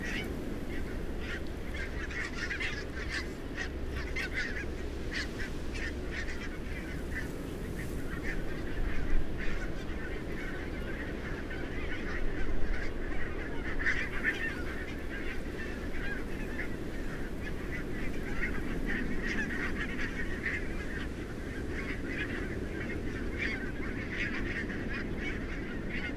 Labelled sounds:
Barnacle Goose (Branta leucopsis)
- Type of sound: call, flight call
- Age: adult
- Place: Ruthwell, Dumfries and Galloway, Scotland, United Kingdom
- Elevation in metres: 10
- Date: 2022-01-29 07:39
- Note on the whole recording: Barnacle geese call ... dpa 4060s in parabolic to MixPre3 ... not edited ... background noise ... wind blast ... 04:50 the whole herd get on the move ... including pink-footed geese